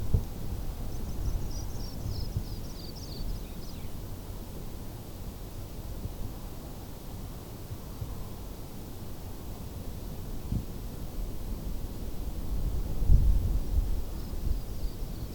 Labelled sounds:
Sprague's Pipit (Anthus spragueii)
- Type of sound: song
- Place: Cut Bank, Glacier County, Montana, United States
- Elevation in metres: 1100
- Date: 2015-05-24 17:19